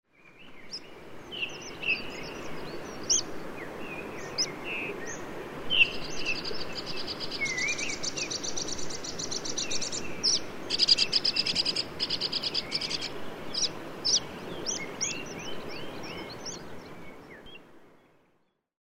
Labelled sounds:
Water Pipit (Anthus spinoletta)
- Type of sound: alarm call, call, flight call
- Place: Vereiner Alm, Mittenwald, Garmisch-Partenkirchen, Upper Bavaria, Bavaria, Germany
- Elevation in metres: 1400
- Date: 2013-05-04 10:56
- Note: Flushed bird calling. Bird part of a flock of possible migrants foraging on grassland. Recording Equipment: Telinga Pro 7 Stereo Dat Mic, Sounddevices 702